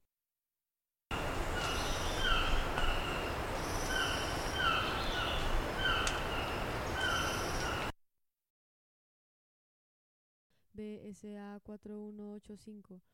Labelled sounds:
Yellow-throated Toucan (Ramphastos ambiguus)
- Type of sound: song
- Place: Territorio Kofán, Ipiales, Nariño, Colombia
- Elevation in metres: 800
- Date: 1998-09-01